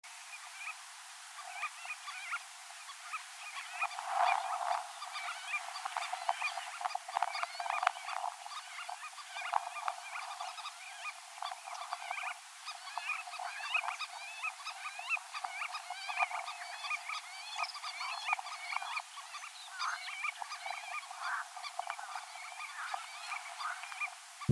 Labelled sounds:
White-tailed Lapwing (Vanellus leucurus)
- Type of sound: call
- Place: Kazaly District, Kyzylorda Province, Kazakhstan
- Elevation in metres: 90
- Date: 2014-05-16 06:00